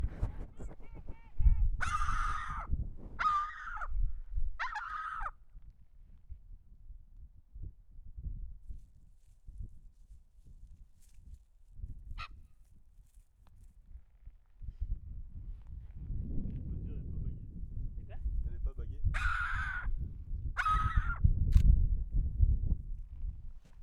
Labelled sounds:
Brown Skua (Stercorarius antarcticus)
- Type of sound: alarm call, call
- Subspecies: lonnbergi
- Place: Mayes island, France
- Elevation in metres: 20
- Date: 2022-11-20 10:00